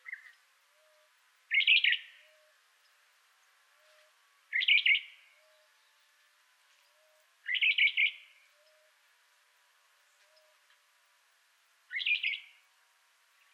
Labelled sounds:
Crissal Thrasher (Toxostoma crissale)
- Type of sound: call